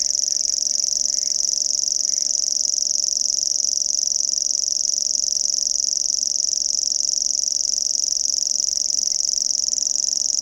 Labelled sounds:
Common Grasshopper Warbler (Locustella naevia)
- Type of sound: song